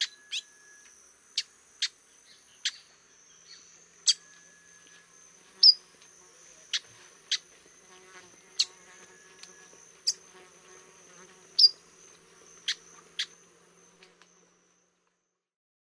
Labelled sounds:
White-naped Seedeater (Sporophila fringilloides)